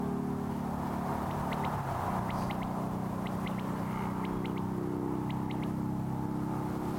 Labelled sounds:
Common Quail (Coturnix coturnix)
- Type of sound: song
- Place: Agnestad, Falköping, Västra Götaland County, Sweden
- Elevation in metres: 240
- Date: 2013-07-25 21:05
- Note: Singing bird in arable fields, probable territory, one in a group of at least five birds in the neighborhood ( one of two singing Quails only a few hundred meters apart)